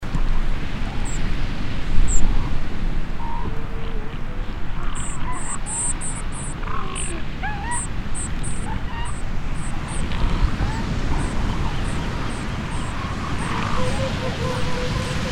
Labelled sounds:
Savannah Sparrow (Passerculus sandwichensis)
- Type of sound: call
- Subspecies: sanctorum
- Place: Isla San Benito Oeste, Baja California, Mexico
- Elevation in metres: 10
- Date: 2019-02-09 11:49
- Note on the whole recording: buzz series by a bird on the ground; loud pinnipeds, surf, and wind